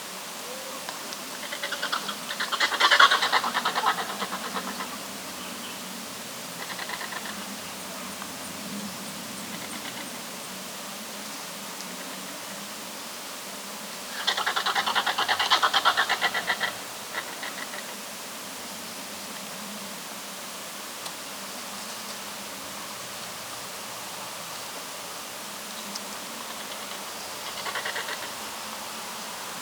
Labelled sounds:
Griffon Vulture (Gyps fulvus)
- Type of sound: call, interaction calls
- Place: Parque Nacional de Monfragüe (near Torrejón el Rubio), Cáceres, Extremadura, Spain
- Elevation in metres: 260
- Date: 2018-07-01 07:00